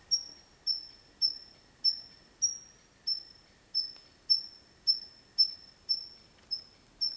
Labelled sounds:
Tree Pipit (Anthus trivialis)
- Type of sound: alarm call
- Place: Gmina Krzemieniewo (near Bojanice), leszczyński, Wielkopolskie, Poland
- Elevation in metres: 90
- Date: 2021-08-10 18:07